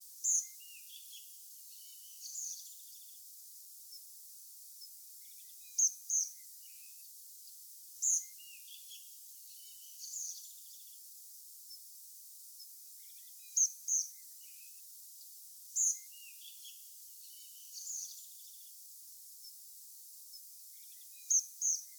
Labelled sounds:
Tree Pipit (Anthus trivialis)
- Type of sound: call
- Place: Gedser Odde, Gedser Point, most southern point of Scandinavia, Denmark
- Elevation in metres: 8
- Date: 2010-05-08 00:00
- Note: Call from perched birds - same call is used on migration